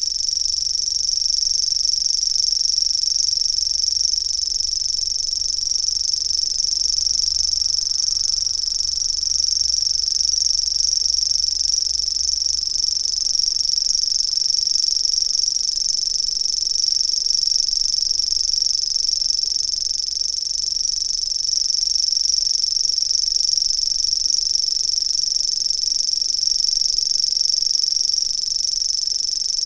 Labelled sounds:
Common Grasshopper Warbler (Locustella naevia)
- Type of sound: song